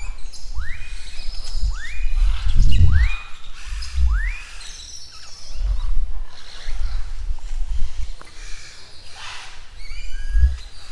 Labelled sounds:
Melodious Blackbird (Dives dives)
- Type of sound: song